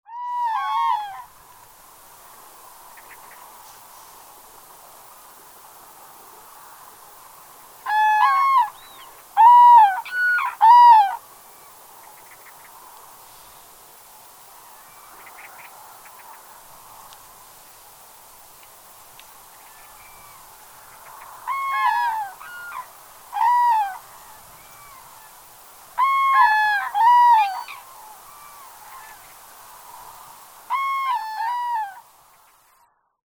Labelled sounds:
Common Crane (Grus grus)
- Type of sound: call
- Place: Beidagang, Tianjin, China
- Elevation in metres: 0
- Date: 2019-02-02 10:00